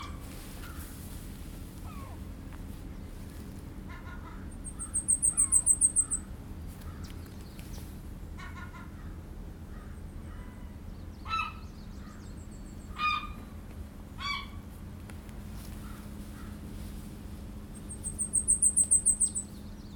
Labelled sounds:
Blackpoll Warbler (Setophaga striata)
- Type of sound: song
- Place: Bon Portage Island (near Shag Harbour), Shelburne County, Nova Scotia, Canada
- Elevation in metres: 0
- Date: 2016-05-21 09:20